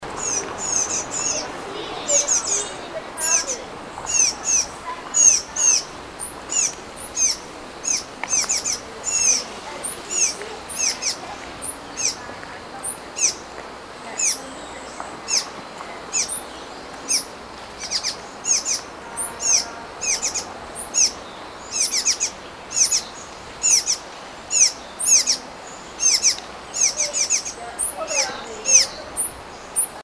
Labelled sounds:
Bronzed Cowbird (Molothrus aeneus)
- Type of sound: begging call, call
- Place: Tapanti National Park, Costa Rica
- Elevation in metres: 1200
- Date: 2012-06-29
- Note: chick begging food from a White-naped Brush Finch, there are also some high pitched 'seep' notes from the Brush Finch